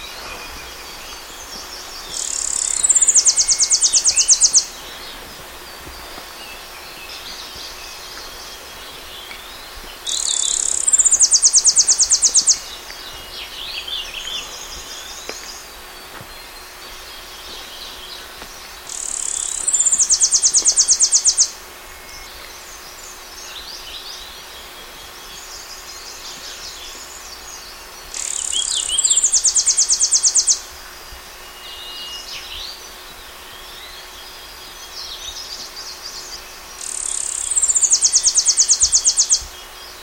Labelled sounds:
Sichuan Leaf Warbler (Phylloscopus forresti)
- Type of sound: song
- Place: Longcanggou, Yingjing, Sichuan, China
- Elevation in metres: 1800
- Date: 2015-06-09 16:00